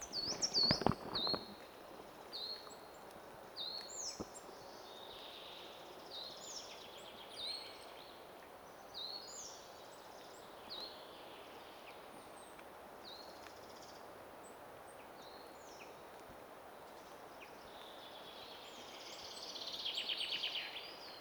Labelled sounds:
Common Chaffinch (Fringilla coelebs)
- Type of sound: song
- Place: Gmina Bliżyn (near Bliżyn), Skarżysko County, Świętokrzyskie Voivodeship, Poland
- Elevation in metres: 260
- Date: 2022-04-22 09:00